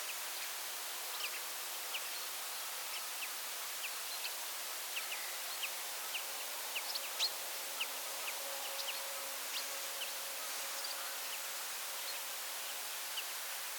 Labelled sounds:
Yellowhammer (Emberiza citrinella)
- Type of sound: aberrant, flight call, song
- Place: Kalmthout, Antwerpen, Vlaanderen, Belgium
- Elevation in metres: 30
- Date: 2018-10-10 00:00